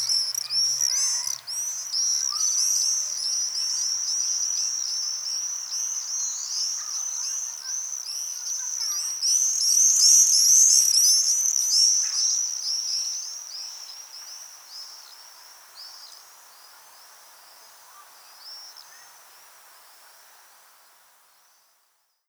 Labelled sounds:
Common Swift (Apus apus)
- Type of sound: flight call